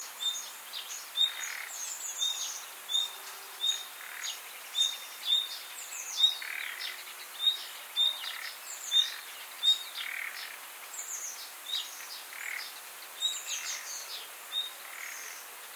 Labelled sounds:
Common Nightingale (Luscinia megarhynchos)
- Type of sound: call
- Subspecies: megarhynchos
- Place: Fontenebro, Collado Villalba, Madrid, Spain
- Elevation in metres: 980
- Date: 2009-07-02 08:00
- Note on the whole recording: Alternating two calls: a single high-pitched note and a loud tremolo